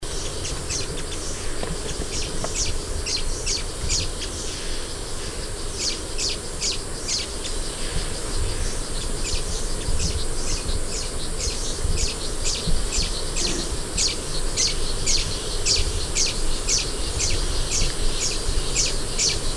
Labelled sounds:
Long-billed Hermit (Phaethornis longirostris)
- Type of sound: song
- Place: La Selva Biological Station, Sarapiqui, Heredia, Costa Rica
- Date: 2010-06-19 9:33